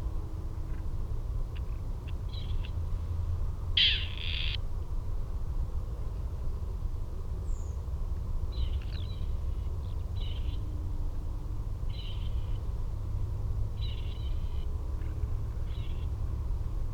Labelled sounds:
Grey Partridge (Perdix perdix)
- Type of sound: call